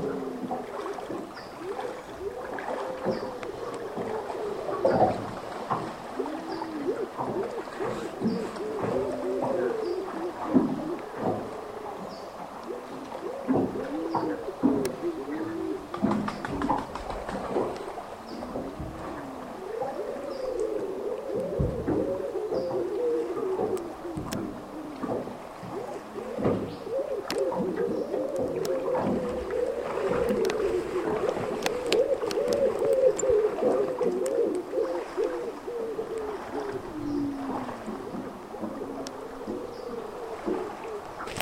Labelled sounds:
Sclater's Myzomela (Myzomela sclateri)
- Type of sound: call